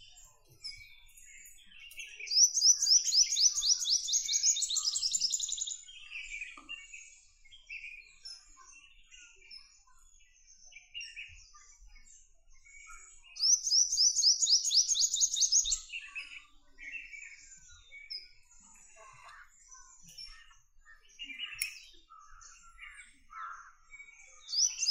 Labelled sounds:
Purple Sunbird (Cinnyris asiaticus)
- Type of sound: call